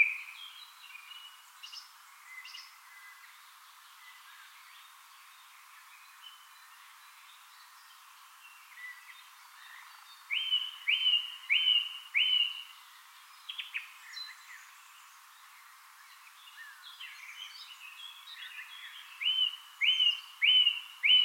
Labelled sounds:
Song Thrush (Turdus philomelos)
- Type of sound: song